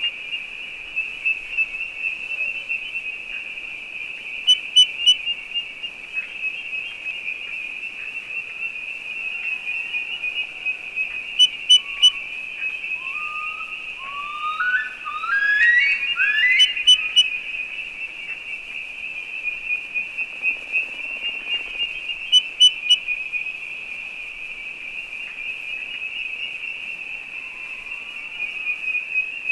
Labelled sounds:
Band-tailed Guan (Penelope argyrotis)